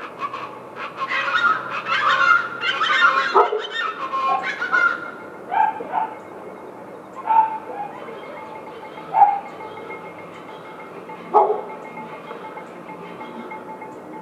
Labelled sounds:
Plain Chachalaca (Ortalis vetula)
- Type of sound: song